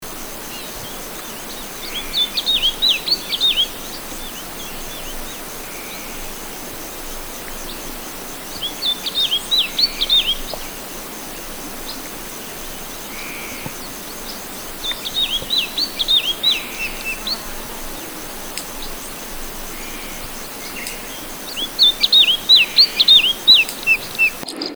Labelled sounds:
Plumbeous Seedeater (Sporophila plumbea)
- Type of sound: canto
- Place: Jalapão Eco Lodge, Sao Felix do Tocantins-TO, Tocantins, Brazil
- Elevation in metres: 270
- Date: 2016-03-03 06:50